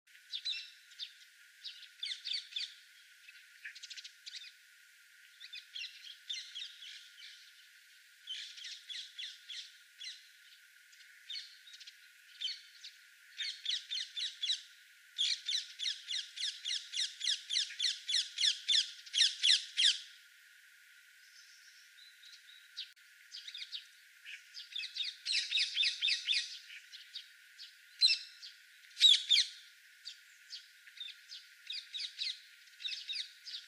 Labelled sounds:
Rose-ringed Parakeet (Psittacula krameri)
- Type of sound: call, flight call
- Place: parque del alamillo, sevilla, andalucía, Spain
- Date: 2015-10-06
- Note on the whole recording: En este parque se ha utilizado casi exclusivamente vegetación autóptona y además se ha aprovechado el curso del cercano río Guadalquivir para hacer dos lagunas en él. Por estos motivos y por su influencia fluvial este parque tiene una gran diversidad ornitológica